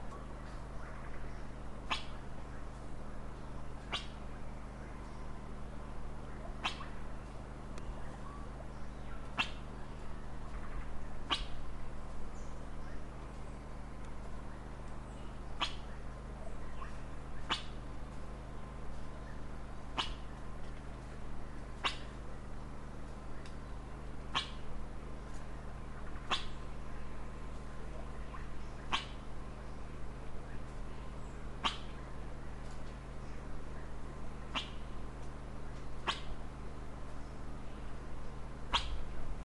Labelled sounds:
Razor-billed Curassow (Mitu tuberosum)
- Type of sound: call